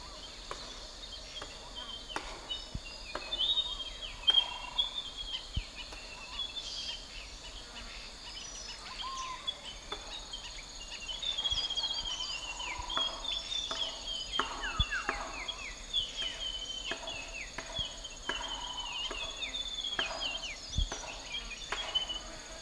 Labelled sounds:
Plain Gerygone (Gerygone inornata)
- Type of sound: song
- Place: Rote Timur, Kabupaten Rote Ndao, Nusa Tenggara Timur, Indonesia
- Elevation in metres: 0
- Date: 2014-04-01 06:10
- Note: Sounds a bit different than on mainland Timor, Atauro etc